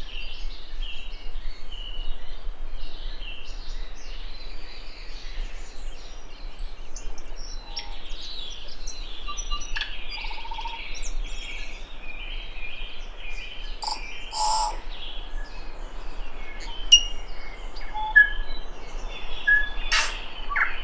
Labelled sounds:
Tui (Prosthemadera novaeseelandiae)
- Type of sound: song